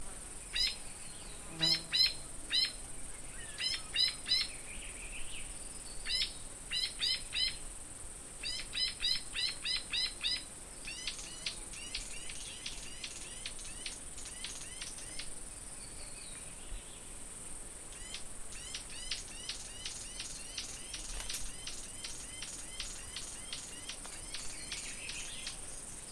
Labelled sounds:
Grey-backed Camaroptera (Camaroptera brevicaudata)
- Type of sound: call, song
- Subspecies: tincta
- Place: Parc National de la Forêt de Taï, Ivory Coast
- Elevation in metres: 130
- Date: 2015-03-03 10:00
- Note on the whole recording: In surrounding scrubland